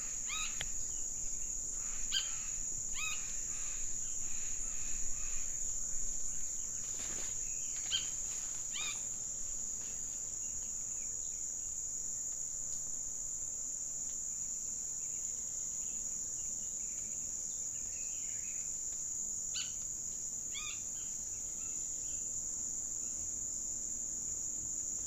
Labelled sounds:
Plain-crowned Spinetail (Synallaxis gujanensis)
- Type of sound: call